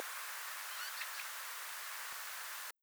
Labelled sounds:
Fieldfare (Turdus pilaris)
- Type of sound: nocturnal flight call
- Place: Solsonès (near Solsona), Lleida, Catalunya, Spain
- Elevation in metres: 700
- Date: 2020-11-24 05:30